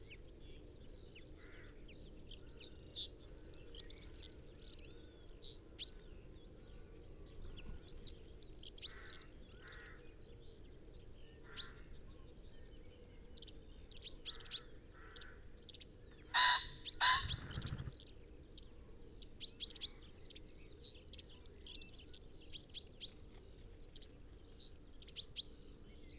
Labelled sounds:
Corn Bunting (Emberiza calandra)
- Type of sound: song